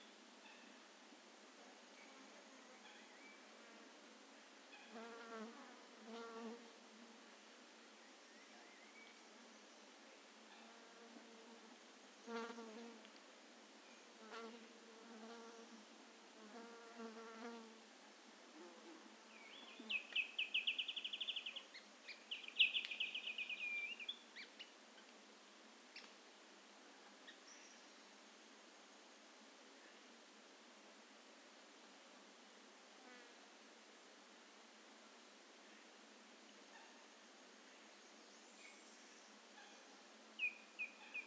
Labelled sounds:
Black-capped Becard (Pachyramphus marginatus)